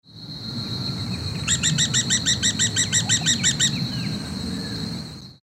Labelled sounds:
Golden-olive Woodpecker (Colaptes rubiginosus)
- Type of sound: call
- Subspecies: rubripileus
- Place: Azuay: upper Yunguilla Valley, Ecuador
- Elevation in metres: 1700
- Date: 1999-05-19 7:00